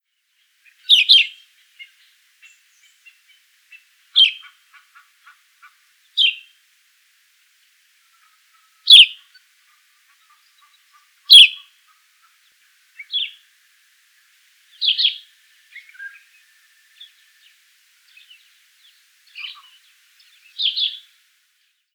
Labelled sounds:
Yellow-throated Bush Sparrow (Gymnoris superciliaris)
- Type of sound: call
- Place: Klerksdorp, Southern DC, North West, South Africa
- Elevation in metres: 1400
- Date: 2019-06-11 07:00
- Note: Only made two call notes - slightly different to normal three calls